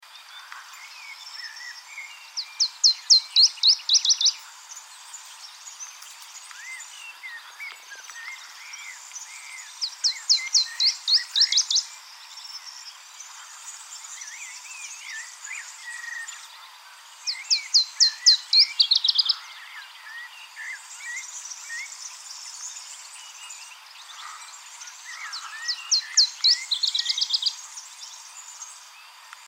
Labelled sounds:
Iberian Chiffchaff (Phylloscopus ibericus)
- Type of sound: song
- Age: adult
- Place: Ervedal, Avis, Portalegre, Portugal
- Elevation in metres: 200
- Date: 2022-04-01 08:30
- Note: Captured from a video. Editing: High-pass filter, some amplification. Recorder: Canon R6 Microphone: Recorder internal